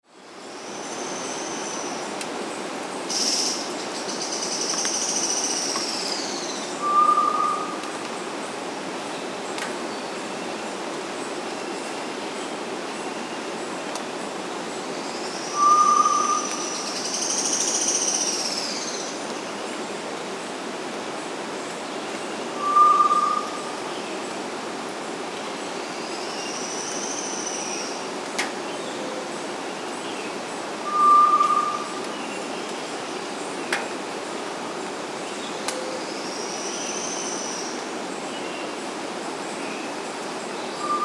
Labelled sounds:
Sharp-tailed Streamcreeper (Lochmias nematura)
- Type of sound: call, song
- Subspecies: sororius
- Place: Copalinga Lodge, Zamora, Zamora Chinchipe, Ecuador
- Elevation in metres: 950
- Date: 2014-04-26 06:30